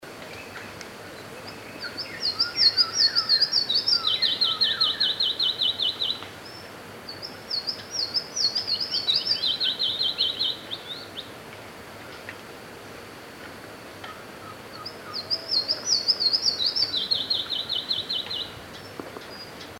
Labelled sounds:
Buff-faced Scrubwren (Aethomyias perspicillatus)
- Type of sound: song
- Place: 'Ambua Lodge', Southern Highlands, Papua New Guinea
- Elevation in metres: 2030
- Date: 2006-12-28 18:25